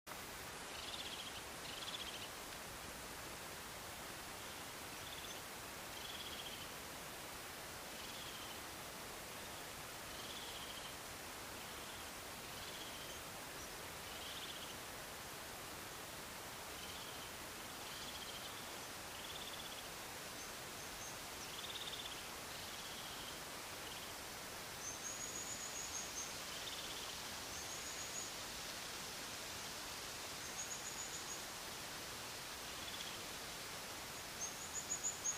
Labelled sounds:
European Crested Tit (Lophophanes cristatus)
- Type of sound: call
- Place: observatorio del acebrón, el rocío, huelva, andalucía, Spain
- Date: 2015-10-02